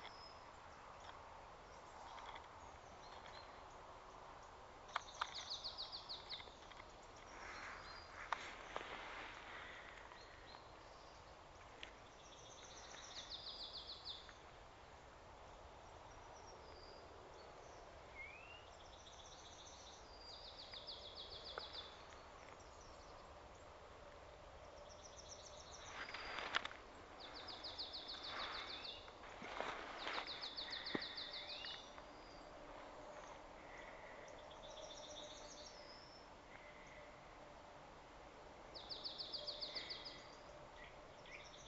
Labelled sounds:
Marsh Tit (Poecile palustris)
- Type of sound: song